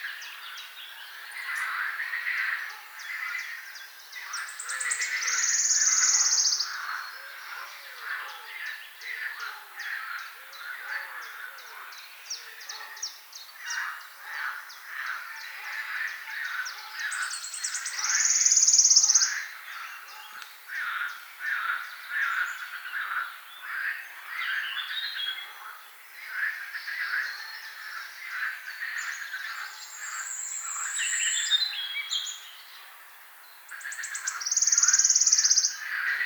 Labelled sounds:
Wood Warbler (Phylloscopus sibilatrix)
- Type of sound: song